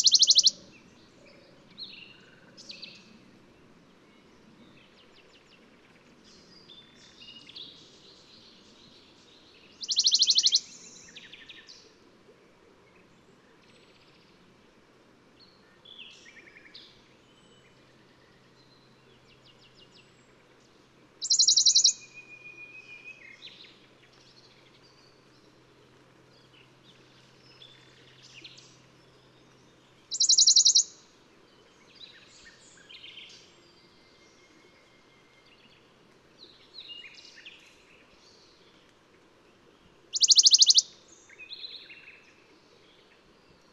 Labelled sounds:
Western Bonelli's Warbler (Phylloscopus bonelli)
- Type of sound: song